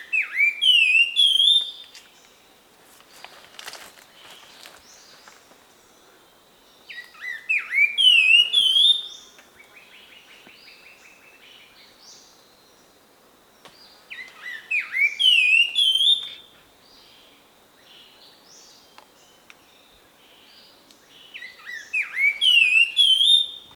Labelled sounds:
Nava's Wren (Hylorchilus navai)
- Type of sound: song